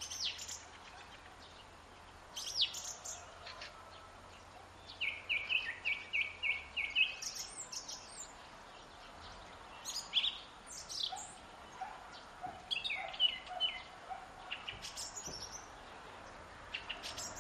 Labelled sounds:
Song Thrush (Turdus philomelos)
- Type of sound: song